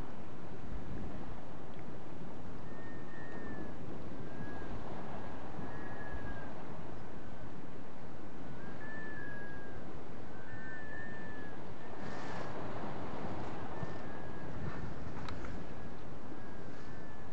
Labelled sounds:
Black Scoter (Melanitta americana)
- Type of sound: song